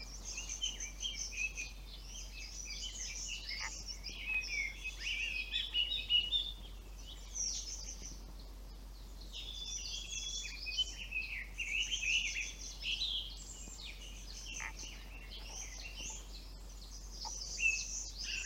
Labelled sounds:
Grey-winged Blackbird (Turdus boulboul)